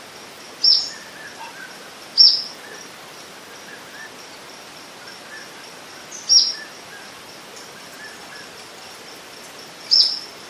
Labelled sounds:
Grey Elaenia (Myiopagis caniceps)
- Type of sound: alarm call
- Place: Jataí, State of Goiás, Brazil
- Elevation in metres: 600
- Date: 2019-01-22 15:55